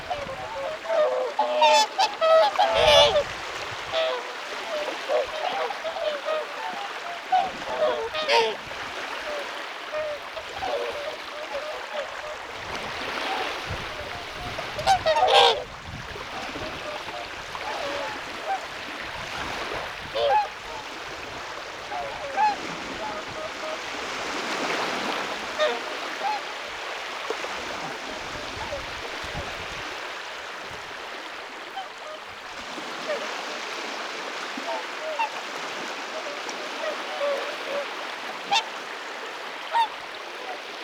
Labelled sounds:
Whooper Swan (Cygnus cygnus)
- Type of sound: call
- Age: adult
- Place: Lake Kussharo, Teshikaga, Hokkaido Prefecture, Japan
- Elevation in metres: 140
- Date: 2023-12-14 15:00